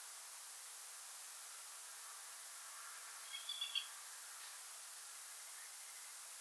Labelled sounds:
Common Moorhen (Gallinula chloropus)
- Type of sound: nocturnal flight call
- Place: Ida Gerhard, Netherlands
- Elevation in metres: 10
- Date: 2020-06-08 00:17